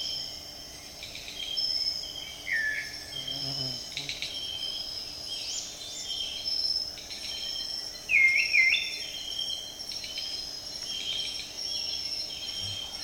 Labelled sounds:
Lawrence's Thrush (Turdus lawrencii)